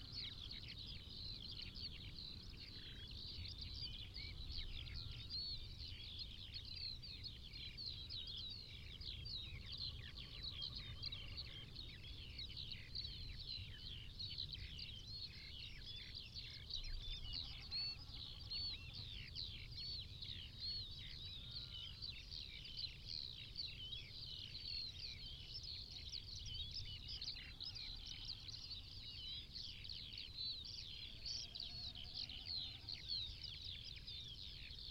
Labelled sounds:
Common Snipe (Gallinago gallinago)